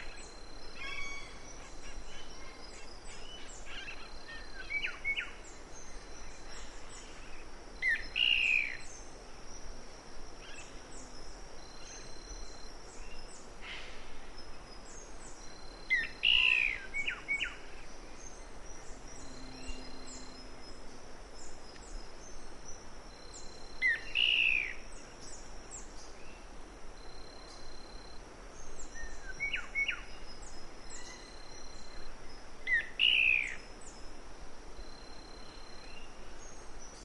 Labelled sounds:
Riparian Antbird (Cercomacroides fuscicauda)
- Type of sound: song